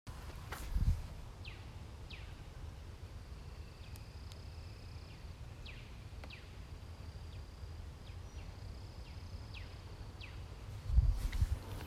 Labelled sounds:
Eastern Yellow Robin (Eopsaltria australis)
- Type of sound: call
- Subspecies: australis
- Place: Royal National Park--Wattle Forest, Australia
- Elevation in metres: 10
- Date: 2019-10-15 05:41